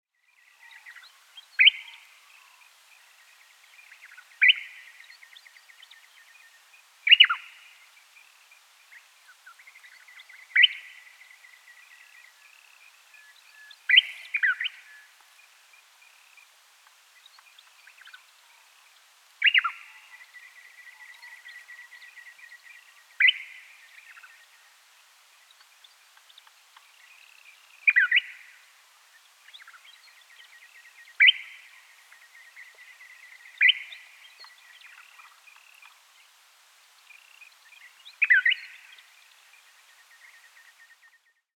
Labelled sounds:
Singing Honeyeater (Gavicalis virescens)
- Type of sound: call, song
- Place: Sturt NP, Olive Downs area, New South Wales, Australia
- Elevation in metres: 190
- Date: 2020-08-26 06:30